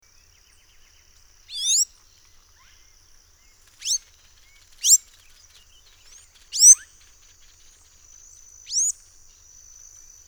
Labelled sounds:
Palm Tanager (Thraupis palmarum)
- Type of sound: call
- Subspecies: melanoptera
- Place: Mitu, Vaupes, Colombia
- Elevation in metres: 190
- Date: 2011-06-13 06:20